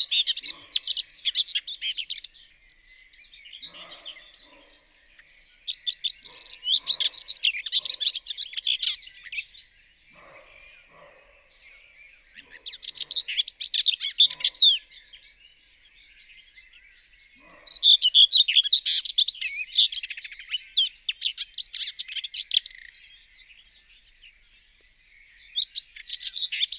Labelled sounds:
Common Whitethroat (Curruca communis)